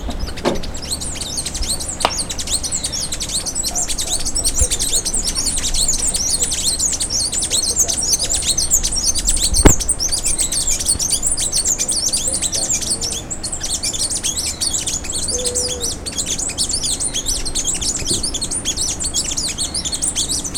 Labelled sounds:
Pearly-breasted Conebill (Conirostrum margaritae)
- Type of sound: song
- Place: São Sebastião do Uatumã, Amazonas, Brazil
- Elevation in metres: 10
- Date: 2016-07-06 16:00